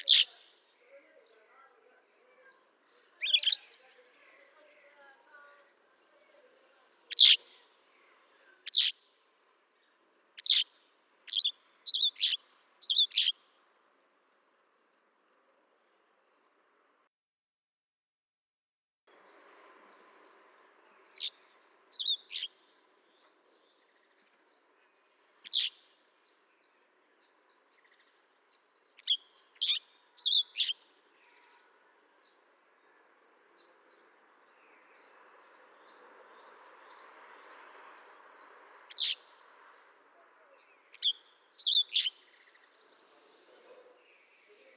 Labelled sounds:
Red-billed Starling (Spodiopsar sericeus)
- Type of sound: call